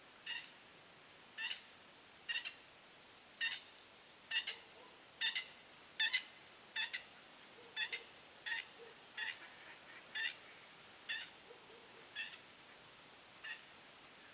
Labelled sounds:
Black-winged Stilt (Himantopus himantopus)
- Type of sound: call
- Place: Saint-Jean-le-Thomas, Manche, Normandie, France
- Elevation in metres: 10
- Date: 2022-05-30 23:00